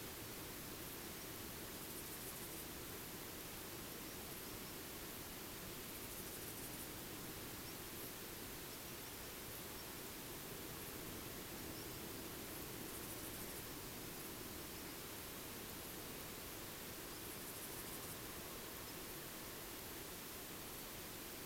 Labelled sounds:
Common Sandpiper (Actitis hypoleucos)
- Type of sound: nocturnal flight call
- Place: EIN Alta Garrotxa - Puig de les Bruixes, Spain
- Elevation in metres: 1300
- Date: 2020-09-19 05:13